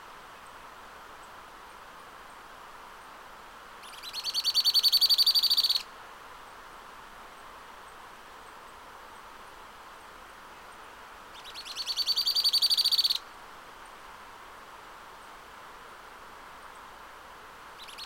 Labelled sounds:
Puna Thistletail (Asthenes helleri)
- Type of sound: song